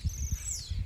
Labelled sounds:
Bohemian Waxwing (Bombycilla garrulus)
- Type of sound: call
- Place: Shop (near Virkie), Shetland Islands, Scotland, United Kingdom
- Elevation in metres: 20
- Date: 2023-10-25 12:30
- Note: Call from bird perched in sycamore at edge of garden